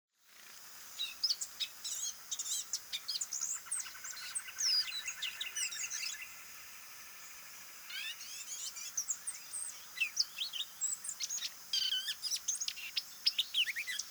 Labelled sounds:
Blue-grey Gnatcatcher (Polioptila caerulea)
- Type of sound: song
- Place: Tosohatchee Wildlife Management Area, Orange County, Florida, United States
- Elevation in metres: 10
- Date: 2014-03-04 09:35
- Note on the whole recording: in small oak